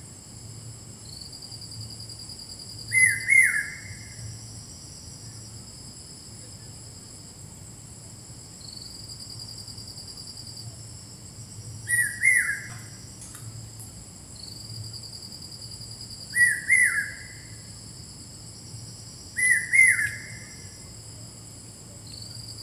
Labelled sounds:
Common Hawk-Cuckoo (Hierococcyx varius)
- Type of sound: call